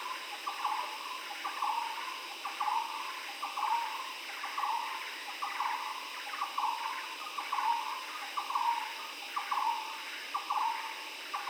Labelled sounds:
Black-browed Barbet (Psilopogon oorti)
- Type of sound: song